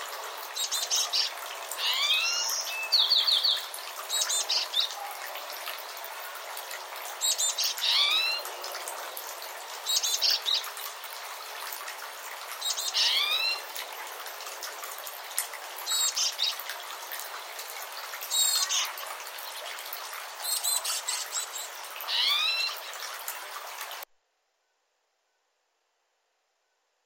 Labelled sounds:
Black-capped Chickadee (Poecile atricapillus)